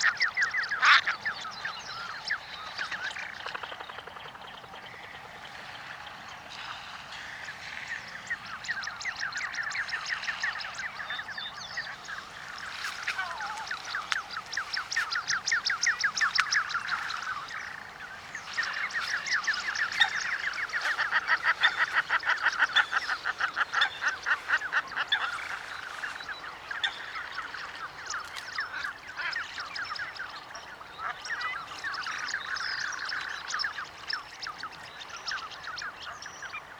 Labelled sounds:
Common Shelduck (Tadorna tadorna)
- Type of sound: song